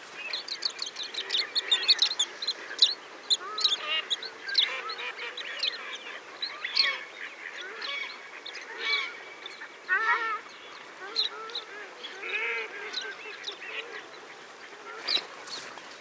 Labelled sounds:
Red-necked Stint (Calidris ruficollis)
- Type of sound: flight call
- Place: Zavkhan, Uvs, Mongolia
- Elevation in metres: 1100
- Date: 2022-09-05 18:30